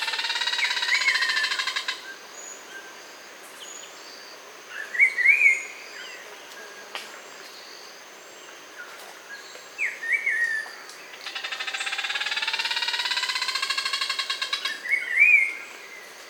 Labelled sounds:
Peruvian Recurvebill (Syndactyla ucayalae)
- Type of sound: song